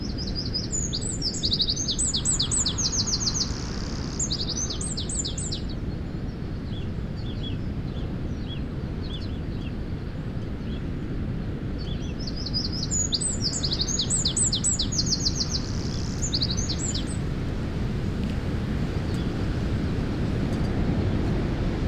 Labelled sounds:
Eurasian Wren (Troglodytes troglodytes)
- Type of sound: song
- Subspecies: troglodytes
- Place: Ryedale District (near Helperthorpe), North Yorkshire, England, United Kingdom
- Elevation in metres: 80
- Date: 2019-03-15 06:43
- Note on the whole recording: Wren song ... not filtered ... pre-amplified mics in SASS ... background noise